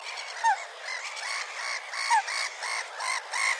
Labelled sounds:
Common Moorhen (Gallinula chloropus)
- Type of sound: call
- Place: Østensjøvannet, Oslo, Norway
- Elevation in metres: 110
- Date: 2016-05-10 18:00
- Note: In colony of Black-headed gulls